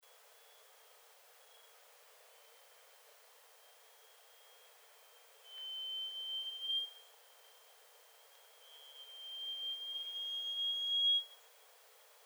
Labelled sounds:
Black-and-gold Cotinga (Lipaugus ater)
- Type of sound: song
- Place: Pico da Caledônia, Nova Friburgo, RJ, Brazil
- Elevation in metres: 1700
- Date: 2018-11-03 10:30